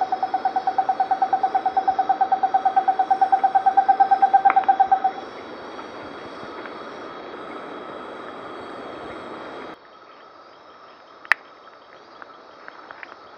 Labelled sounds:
Black-capped Screech Owl (Megascops atricapilla)